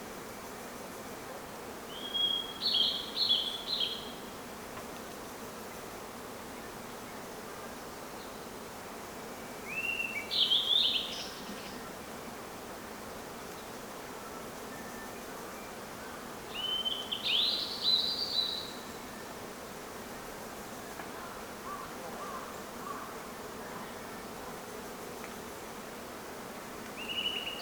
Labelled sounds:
Yellow-rumped Flycatcher (Ficedula zanthopygia)
- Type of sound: song